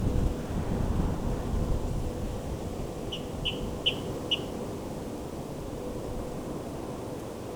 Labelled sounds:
Water Rail (Rallus aquaticus)
- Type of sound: nocturnal flight call
- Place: Moeskroen, Henegouwen, Waals Gewest, Belgium
- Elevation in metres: 30
- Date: 2020-04-20 22:44